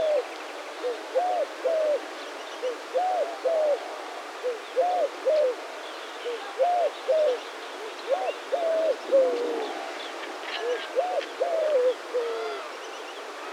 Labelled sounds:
Burmese Collared Dove (Streptopelia xanthocycla)